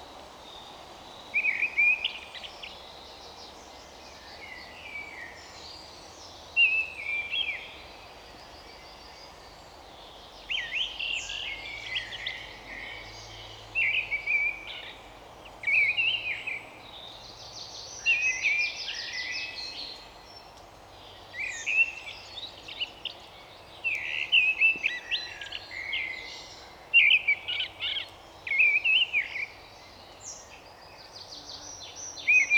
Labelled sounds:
Mistle Thrush (Turdus viscivorus)
- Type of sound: song